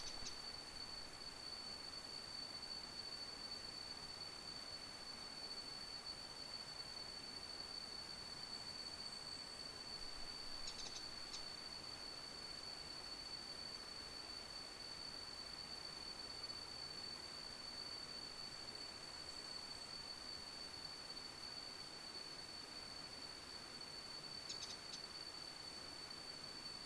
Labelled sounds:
Tablas Fantail (Rhipidura sauli)
- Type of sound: masl call
- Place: Dubduban, San agustin, Tablas, Philippines
- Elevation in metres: 50
- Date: 2018-04-13 10:30